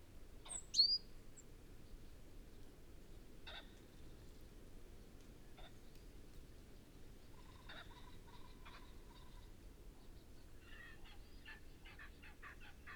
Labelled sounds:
Great Tit (Parus major)
- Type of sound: call